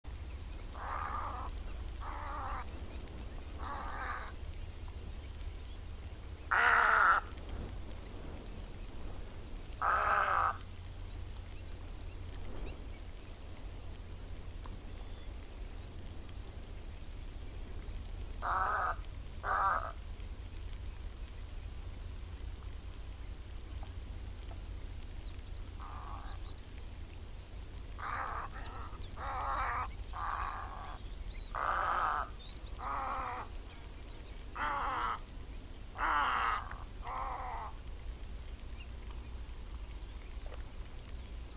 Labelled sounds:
Little Egret (Egretta garzetta)
- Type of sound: call
- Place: salinas de bonanza, sanlúcar de barrameda, cádiz, andalucía, Spain
- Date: 2016-06-18